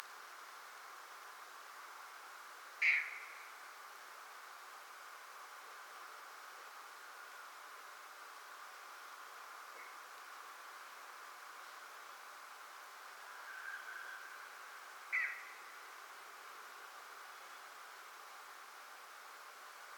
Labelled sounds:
Little Bittern (Ixobrychus minutus)
- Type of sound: nocturnal flight call
- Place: Bremerhaven, Bremen, Germany
- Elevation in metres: 10
- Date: 2022-05-18 23:30